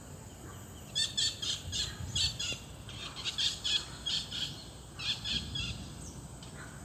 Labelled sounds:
Collared Kingfisher (Todiramphus chloris)
- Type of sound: call
- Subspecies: humii
- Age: adult
- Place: Nanyang Technological University, Singapore
- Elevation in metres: 50
- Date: 2022-07-15 14:14